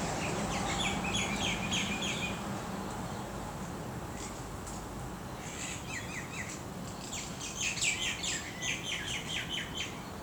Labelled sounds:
Common Myna (Acridotheres tristis)